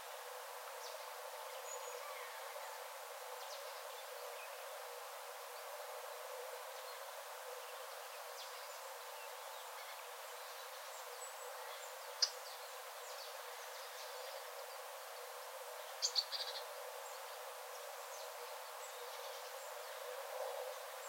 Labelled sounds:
Eurasian Blackcap (Sylvia atricapilla)
- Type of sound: alarm call